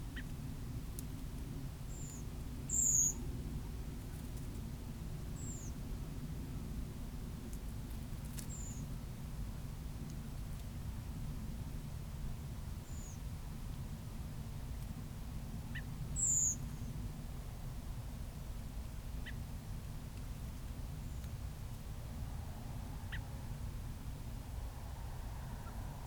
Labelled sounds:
Redwing (Turdus iliacus)
- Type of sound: call